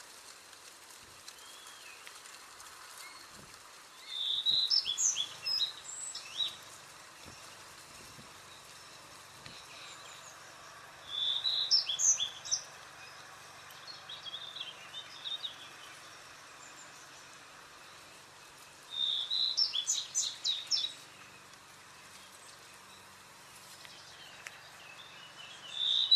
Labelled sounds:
Common Redstart (Phoenicurus phoenicurus)
- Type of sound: song